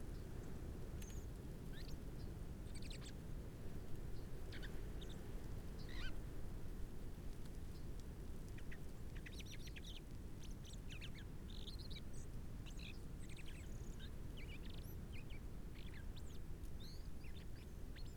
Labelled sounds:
Common Blackbird (Turdus merula)